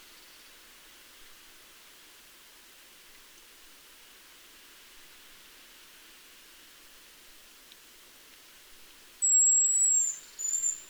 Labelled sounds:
Hazel Grouse (Tetrastes bonasia)
- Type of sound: song